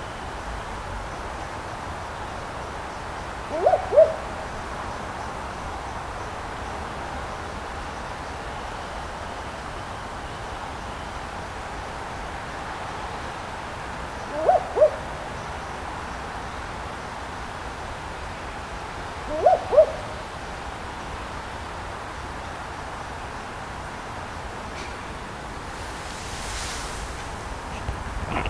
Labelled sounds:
Barking Owl (Ninox connivens)